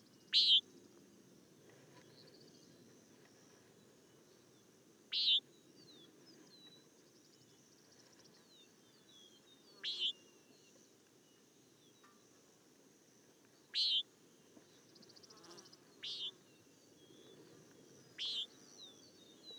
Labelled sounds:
Common Nighthawk (Chordeiles minor)
- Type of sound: call